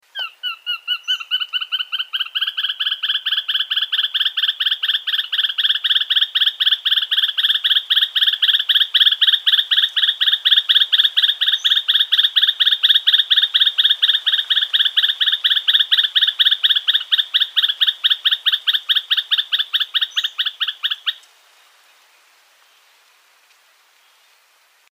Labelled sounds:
Merida Tapaculo (Scytalopus meridanus)
- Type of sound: song
- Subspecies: fuscicauda
- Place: Yacambu NP, Lara, Venezuela
- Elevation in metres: 1500
- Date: 2009-02-19